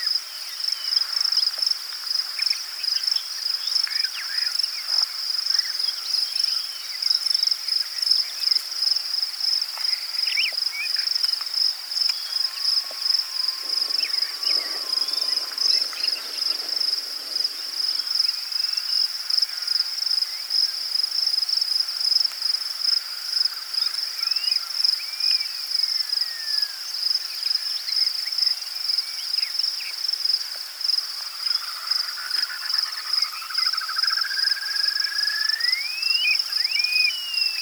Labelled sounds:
Upland Sandpiper (Bartramia longicauda)